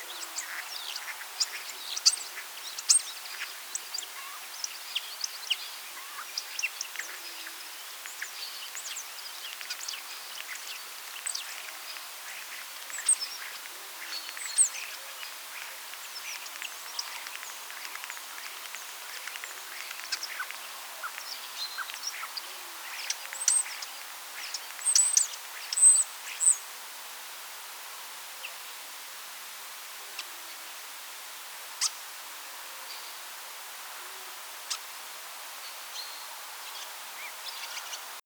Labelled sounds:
Common Starling (Sturnus vulgaris)
- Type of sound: song